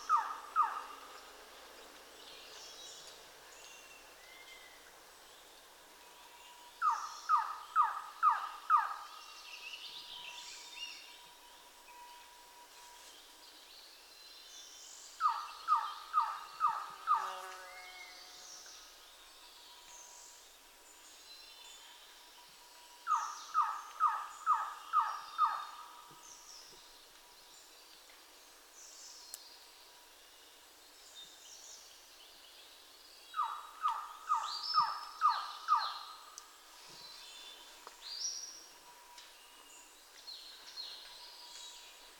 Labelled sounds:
Mountain Trogon (Trogon mexicanus)
- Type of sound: song